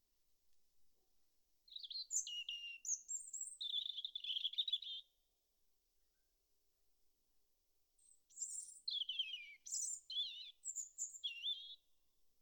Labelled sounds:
European Robin (Erithacus rubecula)
- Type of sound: song